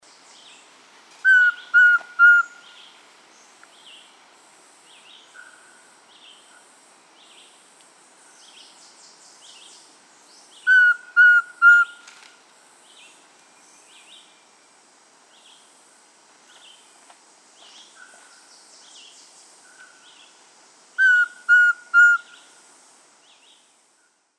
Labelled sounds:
East Brazilian Pygmy Owl (Glaucidium minutissimum)
- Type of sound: Song
- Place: Camamu, Bahia, Brazil
- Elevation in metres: 50
- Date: 2001-11-04 10:03